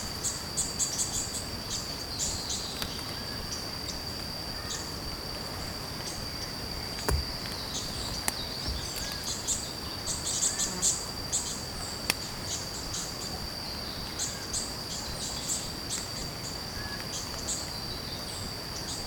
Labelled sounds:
Golden-crowned Warbler (Basileuterus culicivorus)